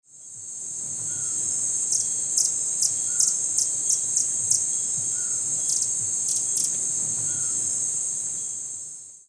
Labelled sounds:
Purple-chested Hummingbird (Polyerata rosenbergi)
- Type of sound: call
- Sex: male
- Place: Esmeraldas: Playa de Oro, village and vicinity, Río Santiago, Ecuador
- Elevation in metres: 60
- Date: 1996-11-24